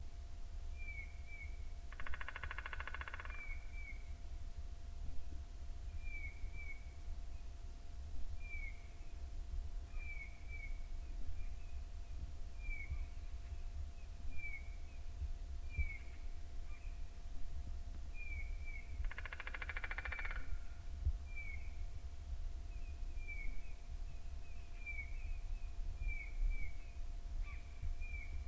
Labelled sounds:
Eurasian Three-toed Woodpecker (Picoides tridactylus)
- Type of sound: drumming
- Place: Straumsbukta, Norway
- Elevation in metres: 20
- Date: 2010-04-24 08:00